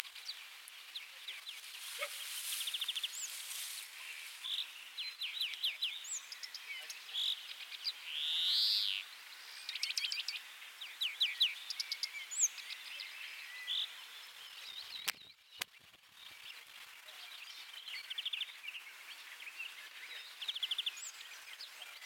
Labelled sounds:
European Greenfinch (Chloris chloris)
- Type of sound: call, song
- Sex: male
- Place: Verkių seniūnija (near Vilnius), Vilniaus miesto savivaldybė, Vilnius County, Lithuania
- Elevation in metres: 110
- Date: 2014-06-14 16:50
- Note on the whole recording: Area abierta en tendido electrico. Identified initially as Spinus spinus, identity corrected by Herman van der Meer (See discussion). Seems that misjudged size and colouration in this one, would like to see it more carefully again next 5-6/7/14